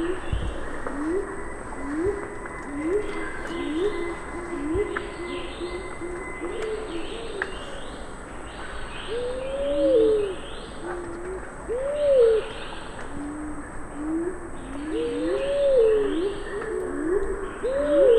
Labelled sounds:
Beautiful Fruit Dove (Ptilinopus pulchellus)
- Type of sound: song